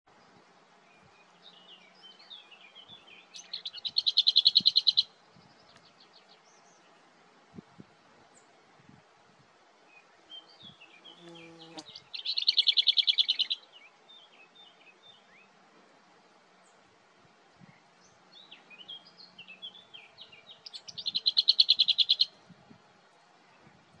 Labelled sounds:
Lesser Whitethroat (Curruca curruca)
- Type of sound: song
- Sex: male
- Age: adult
- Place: Curiglia con Monteviasco, Province of Varese, Lombardy, Italy
- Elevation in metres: 1400
- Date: 2022-07-02 14:00